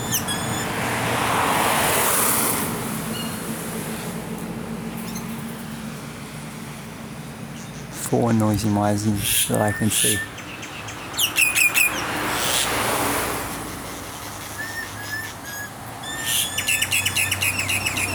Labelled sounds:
Common Myna (Acridotheres tristis)
- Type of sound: call